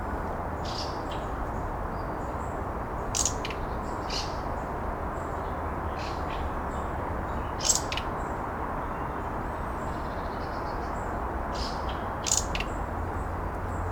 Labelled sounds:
Thrush Nightingale (Luscinia luscinia)
- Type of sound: begging call
- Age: juvenile
- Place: Botanicheskiy sad (near Cheboksary), Gorod Cheboksary, Chuvashia, Russian Federation
- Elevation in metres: 160
- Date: 2023-06-28 09:30